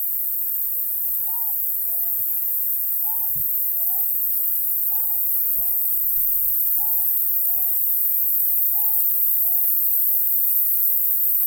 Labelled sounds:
MacKinlay's Cuckoo-Dove (Macropygia mackinlayi)
- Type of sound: call
- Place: Nusemetu conservation area, Vanuatu
- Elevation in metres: 240
- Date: 2020-11-07 15:20